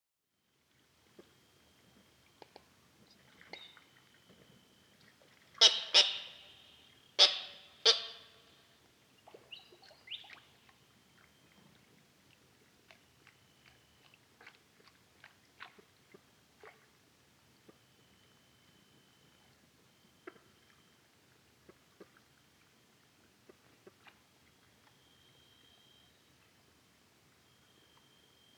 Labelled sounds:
Black-tailed Nativehen (Tribonyx ventralis)
- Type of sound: call
- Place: Mount Wood Homestead area, Sturt NP, New South Wales, Australia
- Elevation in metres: 130
- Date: 2020-08-29 02:30